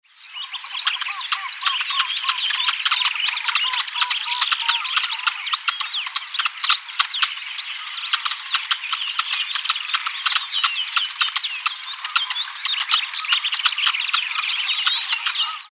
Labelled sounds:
Curve-billed Reedhaunter (Limnornis curvirostris)
- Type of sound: song
- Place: Otamendi, Campana, Buenos Aires, Argentina
- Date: 2001-11-25